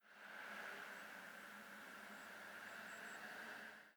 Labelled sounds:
Goldcrest (Regulus regulus)
- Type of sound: flight call
- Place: Tychy Hetmańska (near Tychy), Tychy, śląskie, Poland
- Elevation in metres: 260
- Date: 2019-10-22 06:42
- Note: Nocturnal recording in the city, high pass filter 5000 Hz 6 dB, ZOOM H1n